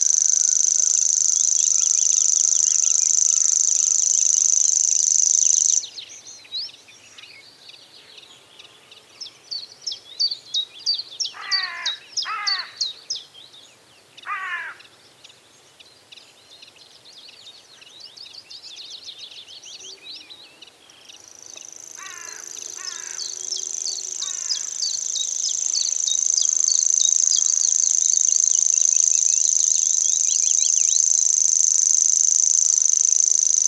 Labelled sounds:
Common Grasshopper Warbler (Locustella naevia)